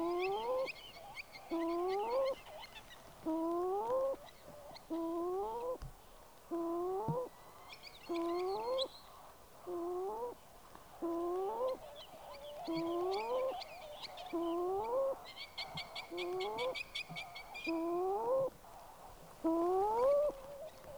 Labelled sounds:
Common Diving Petrel (Pelecanoides urinatrix)
- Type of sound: song